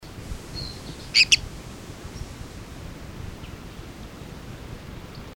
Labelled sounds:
Tumbesian Tyrannulet (Phaeomyias tumbezana)
- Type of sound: call
- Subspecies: tumbezana
- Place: Guayas: Colinas de Engunga, Ecuador
- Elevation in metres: 300
- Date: 1992-07-23 06:35